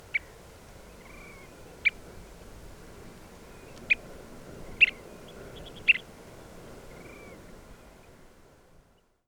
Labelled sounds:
Kentish Plover (Charadrius alexandrinus)
- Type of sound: call
- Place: Hyères, Var, Provence-Alpes-Côte d'Azur, France
- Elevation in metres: 0
- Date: 2020-04-29 19:34